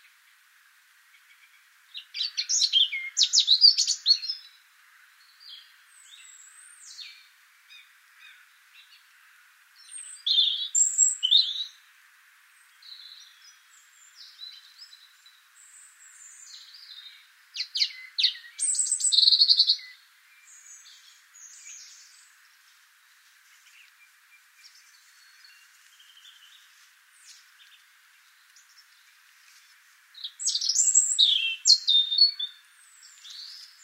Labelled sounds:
European Robin (Erithacus rubecula)
- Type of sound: song